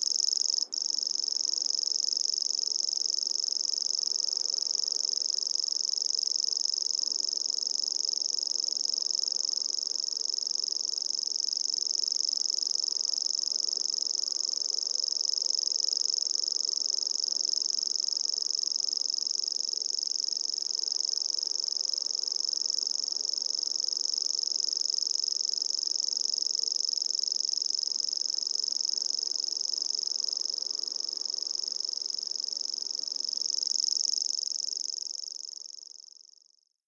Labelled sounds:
Common Grasshopper Warbler (Locustella naevia)
- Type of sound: song